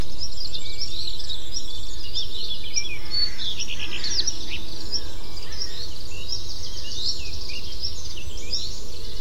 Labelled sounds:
Black Redstart (Phoenicurus ochruros)
- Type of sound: call
- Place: Franchard, Fontainebleau, Seine-et-Marne, Île-de-France, France
- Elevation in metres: 140
- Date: 1990-04-29 07:00
- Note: Natural habitat : sandstone rocks in the Forest of Fontainebleau Recorded with SONY TCD10 (DAT) & Telinga